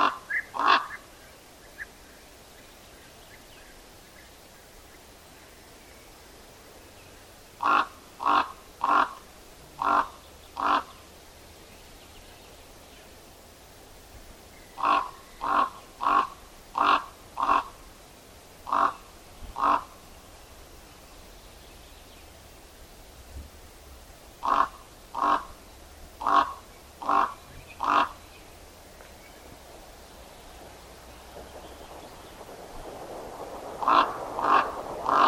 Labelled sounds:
Northern Raven (Corvus corax)
- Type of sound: call